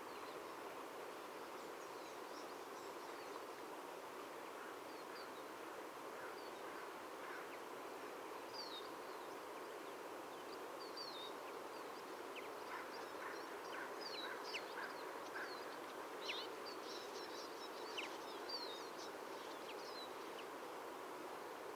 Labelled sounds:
Eurasian Siskin (Spinus spinus)